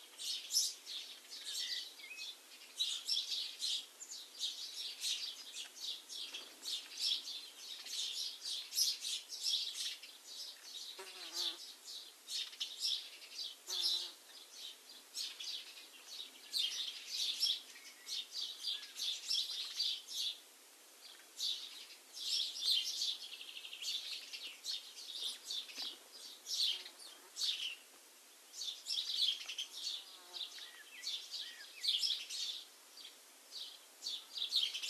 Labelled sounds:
House Sparrow (Passer domesticus)